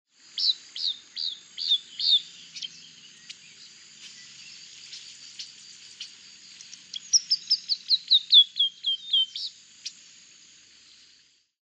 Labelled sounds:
Red-faced Cisticola (Cisticola erythrops)
- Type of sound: call, song
- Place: Tzaneen area, Limpopo, South Africa
- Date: 2013-02-05 08:00